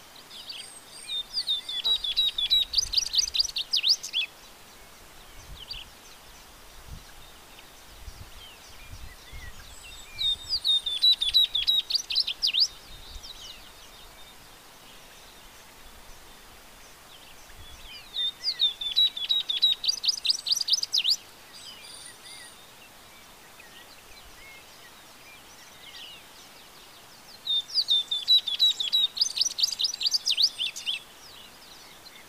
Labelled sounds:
Tropeiro Seedeater (Sporophila beltoni)
- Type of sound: song
- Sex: male
- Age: juvenile
- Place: Bom Jesus, Rio Grande do Sul, Brazil
- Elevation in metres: 900
- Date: 2023-01-16 10:05